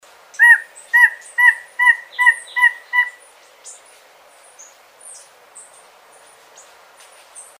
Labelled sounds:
Uniform Antshrike (Thamnophilus unicolor)
- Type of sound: song
- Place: Garcia Trail, Abra Patricia, Peru
- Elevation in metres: 1900
- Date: 2010-12-31